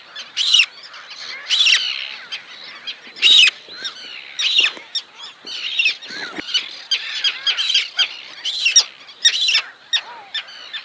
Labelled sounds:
Black-headed Gull (Chroicocephalus ridibundus)
- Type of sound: flight call, variant call
- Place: Lansargues, Hérault, Occitanie, France
- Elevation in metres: 0
- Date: 2017-07-22 20:00